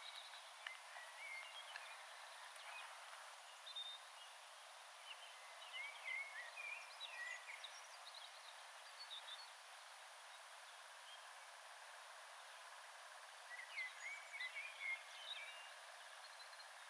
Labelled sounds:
European Nightjar (Caprimulgus europaeus)